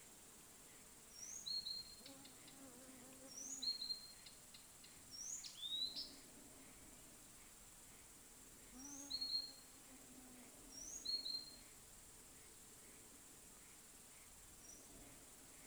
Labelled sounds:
Blyth's Reed Warbler (Acrocephalus dumetorum)
- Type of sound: song